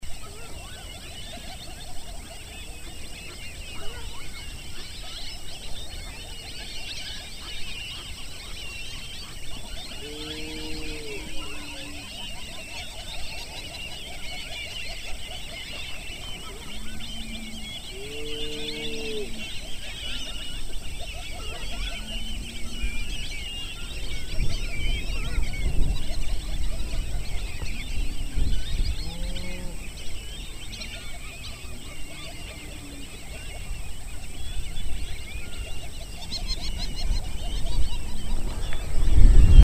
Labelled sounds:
Black-bellied Whistling Duck (Dendrocygna autumnalis)
- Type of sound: call
- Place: Estancia El Estero, Alejandra, Ruta 1, Santa Fe, Argentina
- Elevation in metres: 40
- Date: 2012-03-03